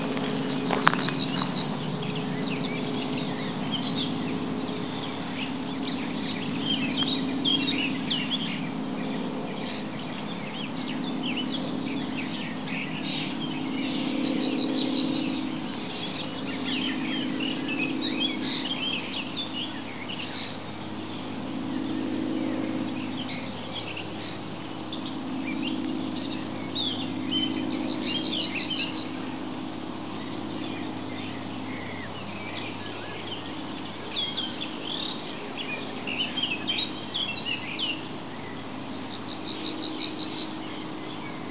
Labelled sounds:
Yellowhammer (Emberiza citrinella)
- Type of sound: song
- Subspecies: citrinella
- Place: Rhein-Erft-Kreis (near Kerpen), Köln, Nordrhein-Westfalen, Germany
- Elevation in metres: 70
- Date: 2018-05-19 10:30